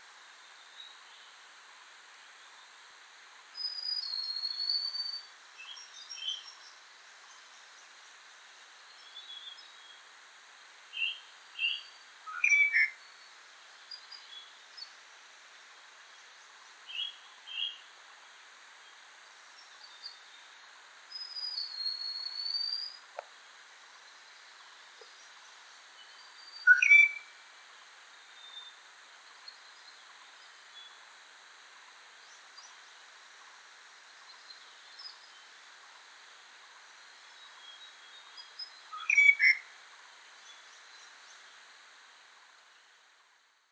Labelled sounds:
Grey Treepie (Dendrocitta formosae)
- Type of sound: call